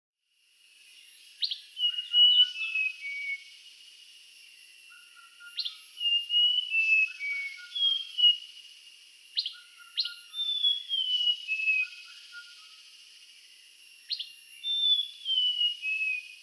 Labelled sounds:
Moustached Babbler (Malacopteron magnirostre)
- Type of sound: song
- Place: River trail. Taman Negara, Pahang, Malaysia
- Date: 2014-06-01 07:00